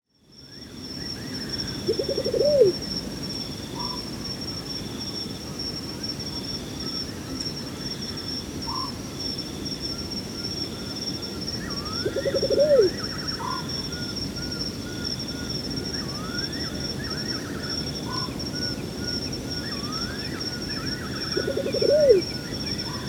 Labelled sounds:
Southern White-faced Owl (Ptilopsis granti)
- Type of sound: song
- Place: Manyeleti Game Reserve, South Africa
- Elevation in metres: 360
- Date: 2023-09-01 04:30